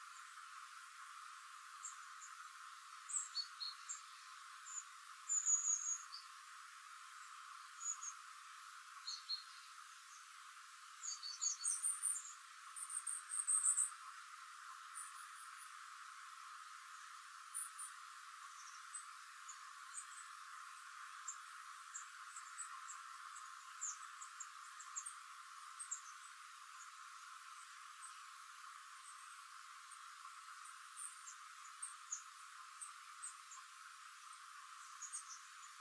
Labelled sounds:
Long-tailed Tit (Aegithalos caudatus)
- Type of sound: call